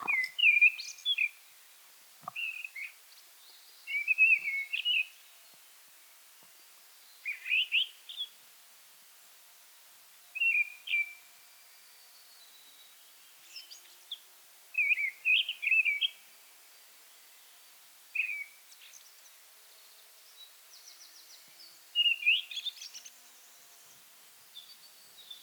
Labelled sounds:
Mistle Thrush (Turdus viscivorus)
- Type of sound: song
- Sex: male
- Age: adult
- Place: Gmina Rytro (near Rytro), nowosądecki, Małopolskie, Poland
- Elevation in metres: 600
- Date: 2021-06-19 08:00